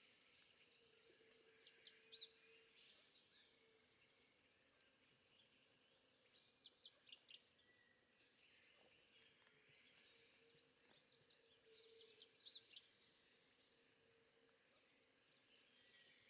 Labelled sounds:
Sinaloa Wren (Thryophilus sinaloa)
- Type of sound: song